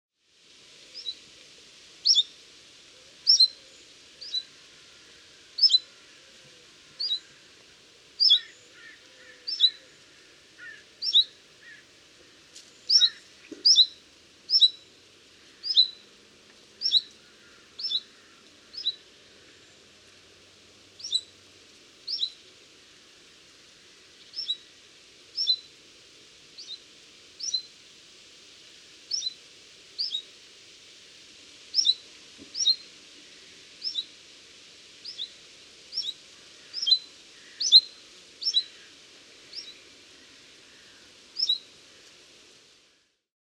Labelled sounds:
Common Chiffchaff (Phylloscopus collybita)
- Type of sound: call
- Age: juvenile
- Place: Bruinbos, Munte, Oost--Vlaanderen, Belgium
- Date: 2011-08-02